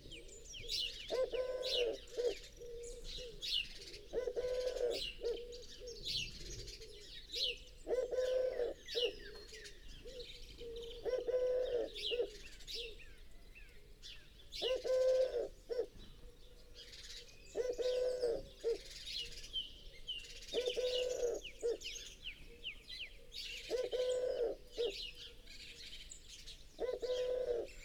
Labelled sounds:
Eurasian Collared Dove (Streptopelia decaocto)
- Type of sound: call